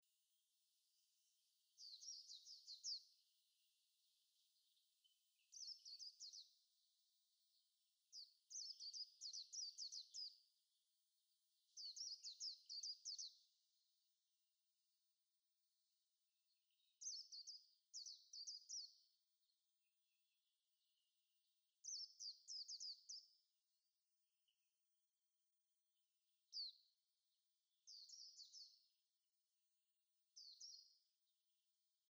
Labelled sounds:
Swinhoe's White-eye (Zosterops simplex)
- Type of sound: song
- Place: Outer Ring Forest Belt, Minhang, Shanghai, China
- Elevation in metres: 0
- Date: 2019-04-06 07:00